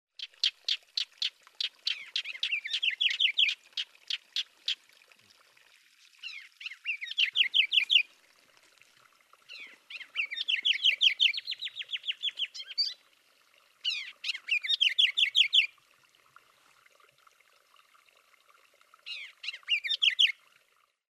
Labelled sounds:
House Wren (Troglodytes aedon)
- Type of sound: song
- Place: PNN Sumapáz, laguna de Chisacá, Colombia
- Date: 2021-11-26 06:30
- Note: Presumably this species. Quite surprisingly common in undisturbed paramo habitat